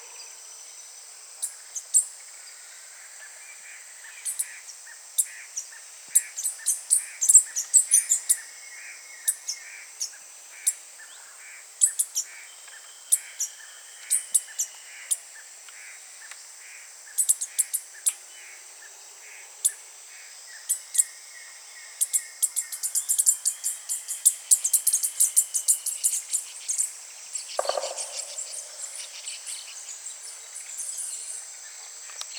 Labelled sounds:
Opal-crowned Tanager (Tangara callophrys)